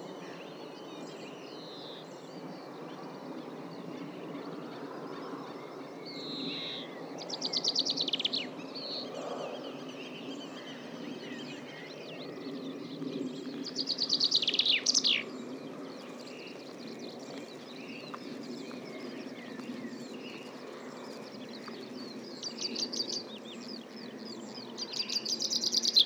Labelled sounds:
Common Chaffinch (Fringilla coelebs)
- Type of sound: song